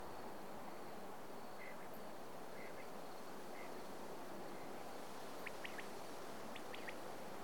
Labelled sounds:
Common Quail (Coturnix coturnix)
- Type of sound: nocturnal flight call
- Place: Meximieux, Ain, Auvergne-Rhône-Alpes, France
- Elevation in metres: 220
- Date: 2020-05-20 03:00